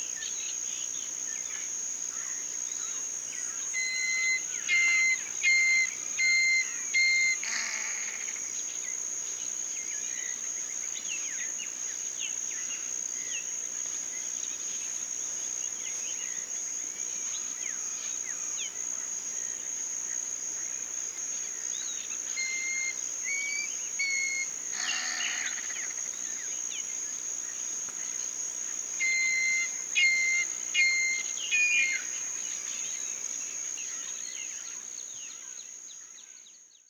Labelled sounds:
Whistling Heron (Syrigma sibilatrix)
- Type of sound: song